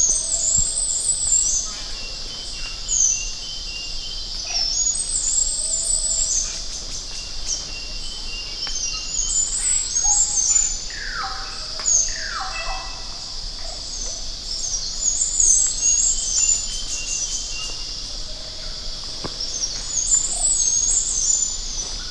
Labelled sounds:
Numfor Leaf Warbler (Phylloscopus maforensis)
- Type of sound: song